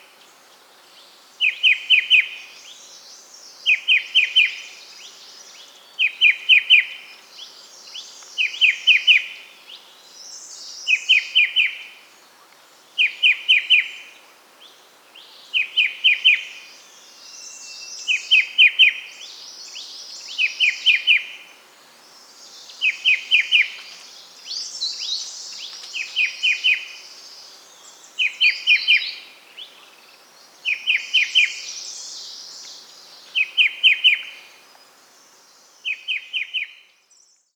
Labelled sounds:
Blyth's Shrike-babbler (Pteruthius aeralatus)
- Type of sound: song